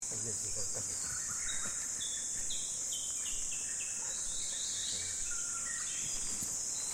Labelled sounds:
Olive Sunbird (Cyanomitra olivacea)
- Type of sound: song
- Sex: male
- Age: adult
- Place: Mbam et Djerem National Park, main forest transect, ecotone savanna-forest, Cameroon
- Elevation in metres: 800
- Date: 2019-03-06 09:00
- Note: Heard on forest interior near the saline, maybe near the ground. Recording distance was 15 meters for me